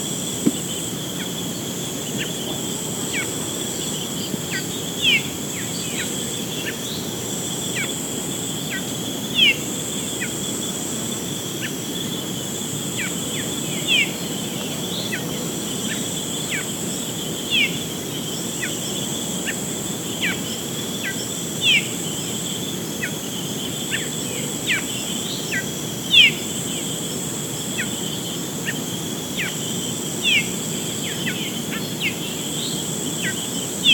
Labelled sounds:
Olivaceous Saltator (Saltator olivascens)